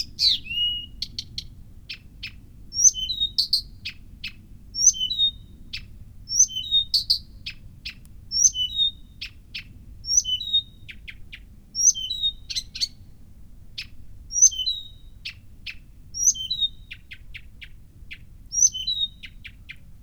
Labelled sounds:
Blyth's Reed Warbler (Acrocephalus dumetorum)